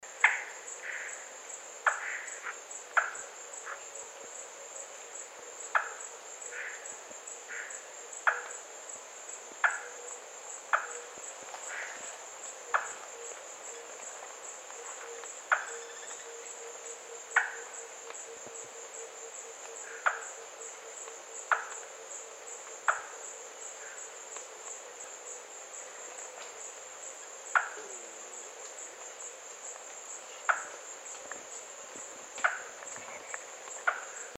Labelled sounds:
Eastern Nicator (Nicator gularis)
- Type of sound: call
- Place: Arabuko-Sokoke Forest, Kenya
- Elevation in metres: 60
- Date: 2018-12-03 07:17